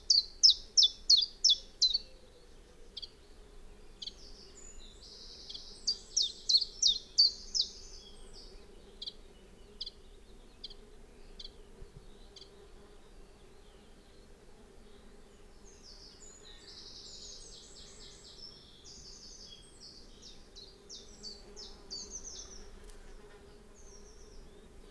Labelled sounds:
Common Chiffchaff (Phylloscopus collybita)
- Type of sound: song
- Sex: male
- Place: Ryedale District (near West Lutton), North Yorkshire, England, United Kingdom
- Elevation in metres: 100
- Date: 2014-06-24 06:48